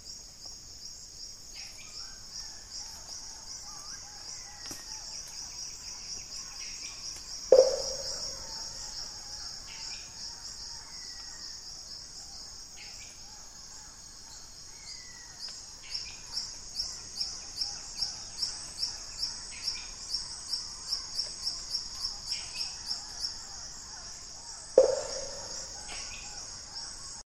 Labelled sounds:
Red-necked Woodpecker (Campephilus rubricollis)
- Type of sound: drumming